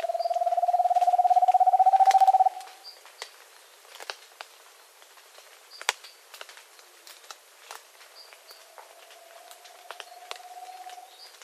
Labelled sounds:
Undulated Antpitta (Grallaria squamigera)
- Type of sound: song